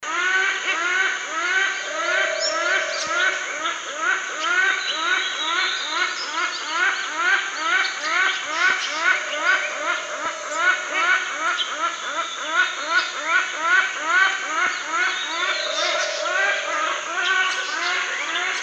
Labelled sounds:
Black-and-white-casqued Hornbill (Bycanistes subcylindricus)
- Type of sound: song
- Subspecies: subquadratus
- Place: Zimmerman Plot, Kakamega Forest, Kenya
- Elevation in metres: 1600
- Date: 2018-11-23 08:36